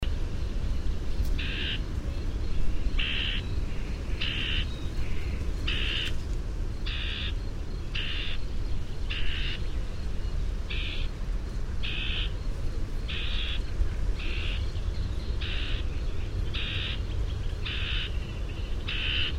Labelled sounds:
Common Whitethroat (Curruca communis)
- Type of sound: alarm call
- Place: Versailleux, Ain, Auvergne-Rhône-Alpes, France
- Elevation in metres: 280
- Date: 2019-05-26 09:00
- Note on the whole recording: Râle d'un oiseaux caché dans les fourrés en bord d'étang. Il fait beau et le vent souffle fort